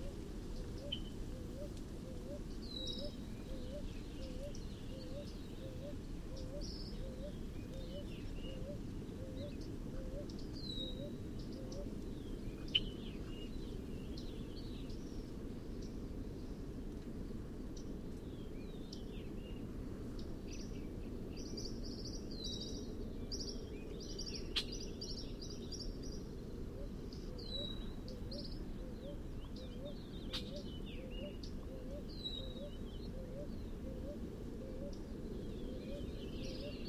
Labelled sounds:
Ruddy Ground Dove (Columbina talpacoti)
- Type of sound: song